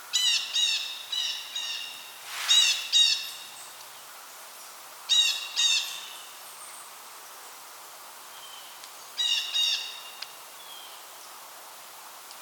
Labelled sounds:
Blue Jay (Cyanocitta cristata)
- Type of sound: call
- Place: Chenango Valley State Park, Broome County, New York, United States
- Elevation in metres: 300
- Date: 2015-10-11 09:00
- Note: Doublet call from one of a small flock (4 or 5) of jays, some of which are heard in the background. Recording amplified, filtered, spliced for clarity. Habitat was freshwater bog/swamp in Chenango River valley